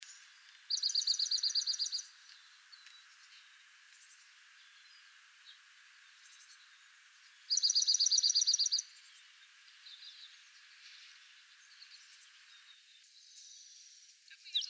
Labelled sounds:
Dark-eyed Junco (Junco hyemalis)
- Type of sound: song
- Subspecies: dorsalis
- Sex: male
- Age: adult
- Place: Flagstaff, Coconino, Arizona, United States
- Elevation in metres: 2100
- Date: 2018-06-19 07:53
- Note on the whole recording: interval shortened at 0:13, 0:38, and 0:45; perches generally high inside pine trees; best after 1:40